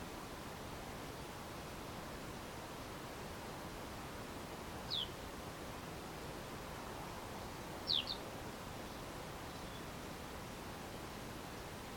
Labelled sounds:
Eurasian Skylark (Alauda arvensis)
- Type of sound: nocturnal flight call
- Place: Wimborne Dorset, United Kingdom
- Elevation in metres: 20
- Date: 2023-10-14 04:00